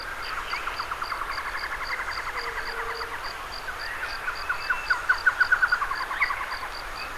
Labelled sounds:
Citreoline Trogon (Trogon citreolus)
- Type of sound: song
- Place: Zipolite, Oaxaca, Mexico
- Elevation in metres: 0
- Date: 2001-03-15 09:00
- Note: ID certainty 100%. (Archiv. tape 123 side A track 13 seq. A)